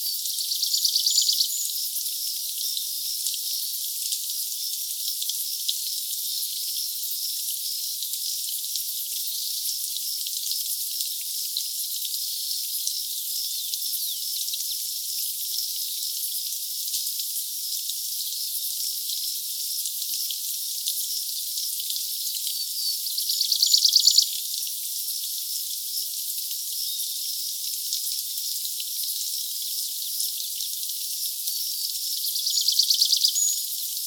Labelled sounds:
Cinnamon Bracken Warbler (Bradypterus cinnamomeus)
- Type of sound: song